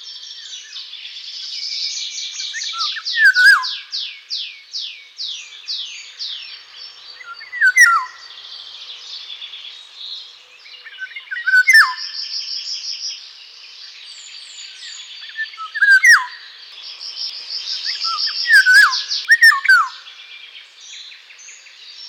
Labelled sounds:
Eurasian Golden Oriole (Oriolus oriolus)
- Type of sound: song